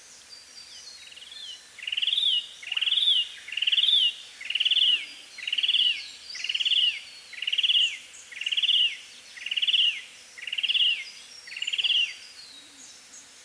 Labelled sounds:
Varied Triller (Lalage leucomela)
- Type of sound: song
- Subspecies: leucomela
- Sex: male
- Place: Maleny, Sunshine Coast Regional, Queensland, Australia
- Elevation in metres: 420
- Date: 2018-10-02 08:00